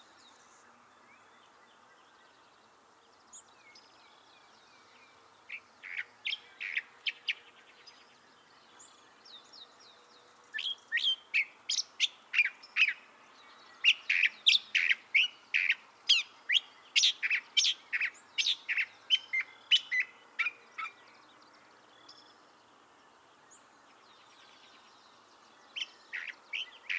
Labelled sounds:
California Thrasher (Toxostoma redivivum)
- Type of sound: song